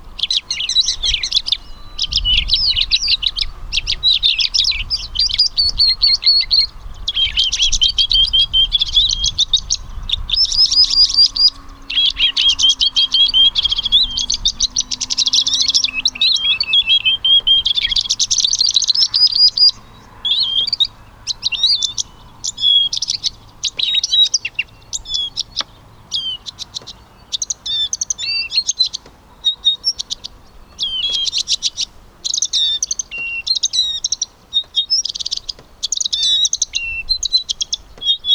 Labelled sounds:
Melodious Lark (Mirafra cheniana)